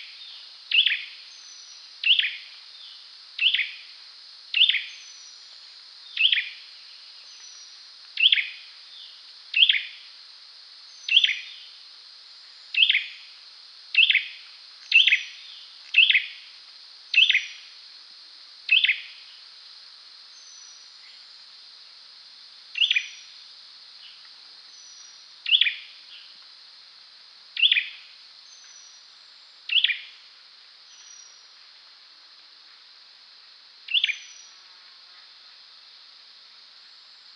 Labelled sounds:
Olive-backed Tailorbird (Orthotomus sepium)